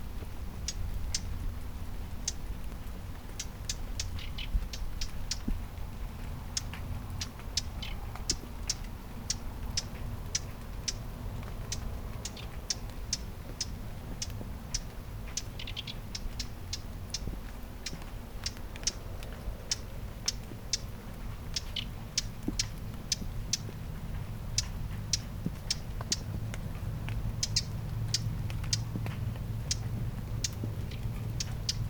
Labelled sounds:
Lesser Whitethroat (Curruca curruca)
- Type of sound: call
- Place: Uppsala, Uppsala län, Sweden
- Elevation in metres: 20
- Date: 2022-08-05 20:00